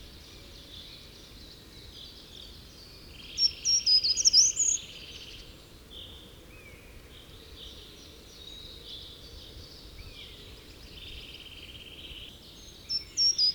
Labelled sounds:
Short-toed Treecreeper (Certhia brachydactyla)
- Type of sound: song